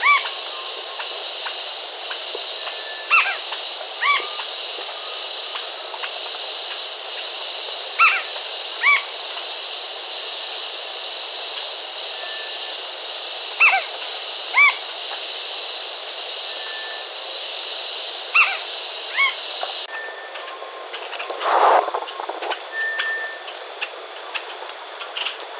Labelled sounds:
Plain-crowned Spinetail (Synallaxis gujanensis)